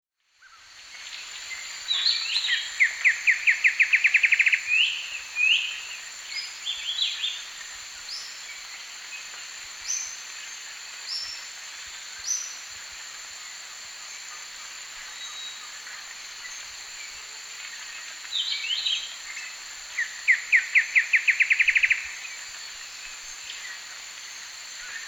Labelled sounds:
Dugand's Antwren (Herpsilochmus dugandi)